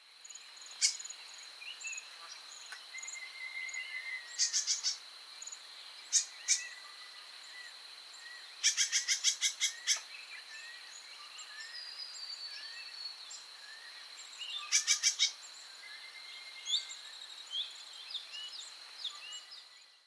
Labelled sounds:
Little Spiderhunter (Arachnothera longirostra)
- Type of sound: call
- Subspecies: sordida
- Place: Pha Ngern valley and viewpoint, Vang Vieng, Vientiane Province, Laos
- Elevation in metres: 500
- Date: 2021-01-08 07:00